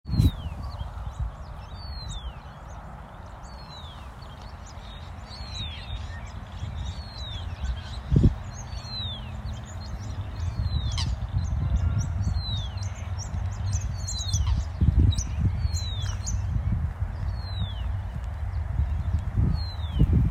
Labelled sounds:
Horsfield's Bronze Cuckoo (Chrysococcyx basalis)
- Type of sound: song
- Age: adult
- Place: Northern Memorial Park (near Glenroy), City of Merri-bek, Victoria, Australia
- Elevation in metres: 80
- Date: 2023-09-10 09:00
- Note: A bird calling near the wetlands